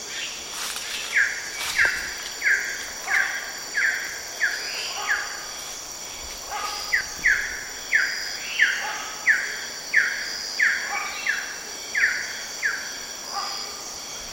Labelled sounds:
Pied Cuckooshrike (Coracina bicolor)
- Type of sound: song
- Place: Bogani Nani Wartabone National Park, Sulawesi, Indonesia
- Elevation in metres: 360
- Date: 2013-09-23 15:30
- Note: A pair seen at the edge of the forest